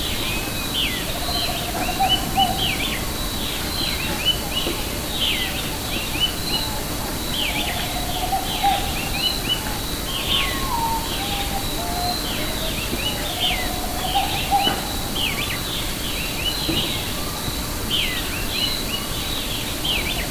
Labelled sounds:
Tropical Screech Owl (Megascops choliba)
- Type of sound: song